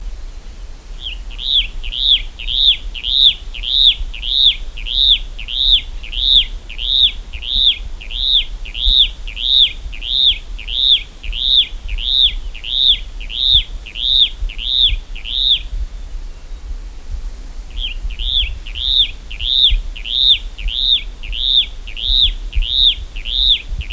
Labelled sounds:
Javan Bush Warbler (Locustella montis)
- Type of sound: song
- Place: Taman Hidup, Yang Highlands, Gading, Probolinggo, Jawa Timur, Indonesia
- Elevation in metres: 2000
- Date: 1989-06-04 16:07